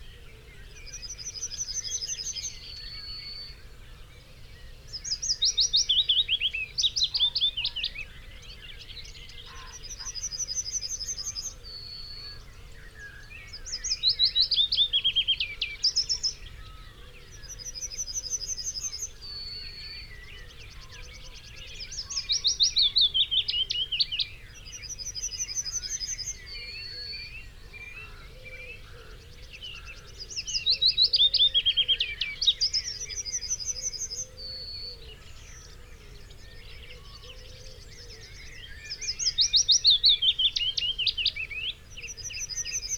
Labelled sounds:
Willow Warbler (Phylloscopus trochilus)
- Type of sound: song